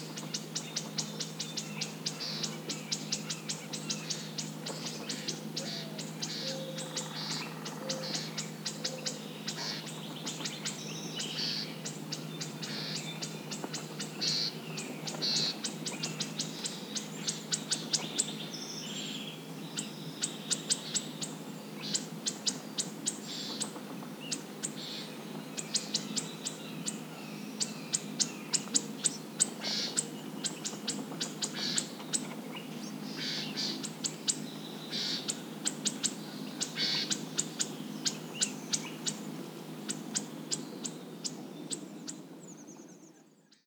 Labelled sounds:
Bewick's Wren (Thryomanes bewickii)